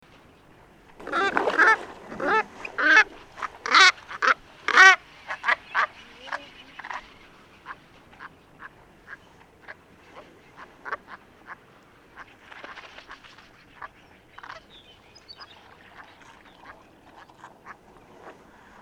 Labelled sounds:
Brant Goose (Branta bernicla)
- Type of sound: call
- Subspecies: nigricans
- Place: Freshwater Lake, Barrow, North Slope Borough, Alaska, United States
- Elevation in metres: 10
- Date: 2013-06-11 23:00
- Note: natural vocalizations; calls from a trio of birds flying overhead